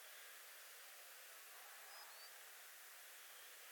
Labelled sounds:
Common Sandpiper (Actitis hypoleucos)
- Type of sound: nocturnal flight call
- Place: Plaça Vila VNG - Catalunya, Spain
- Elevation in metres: 20
- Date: 2022-05-08 01:40
- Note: NocMig in the Catalan Coast. Is this a Kingfisher?